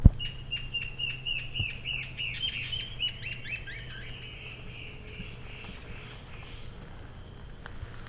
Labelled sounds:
Peruvian Warbling Antbird (Hypocnemis peruviana)
- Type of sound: song
- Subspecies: saturata
- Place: Ridge south of Miazi, Nangaritza, Zamora-Chinchipe, Ecuador
- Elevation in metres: 1100
- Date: 2020-01-31 15:31